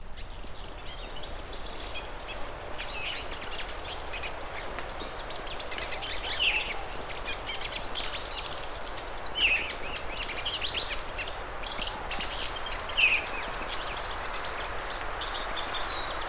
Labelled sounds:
Yellow-bellied Siskin (Spinus xanthogastrus)
- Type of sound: song
- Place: Matamula area, Tachira 1600 -, Venezuela
- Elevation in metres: 1800
- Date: 1996-12-27 06:00